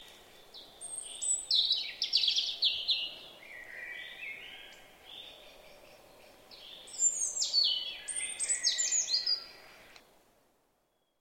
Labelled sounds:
European Robin (Erithacus rubecula)
- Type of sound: song
- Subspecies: rubecula
- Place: Gmina Białowieża, Hajnówka County, Podlaskie Voivodeship, Poland
- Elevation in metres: 170
- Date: 2019-05-03 19:00